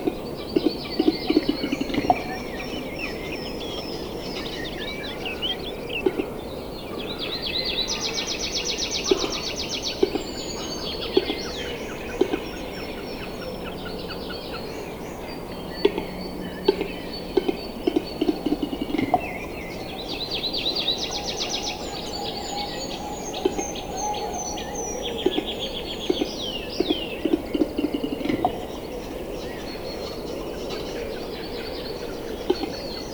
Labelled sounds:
Western Capercaillie (Tetrao urogallus)